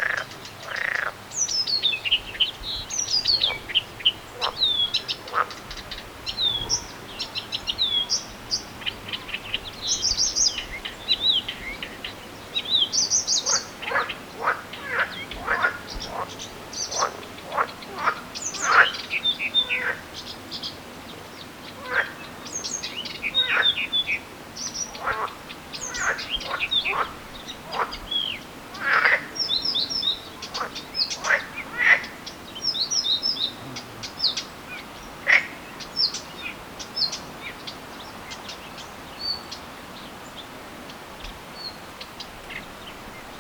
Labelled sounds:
Blyth's Reed Warbler (Acrocephalus dumetorum)
- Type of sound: song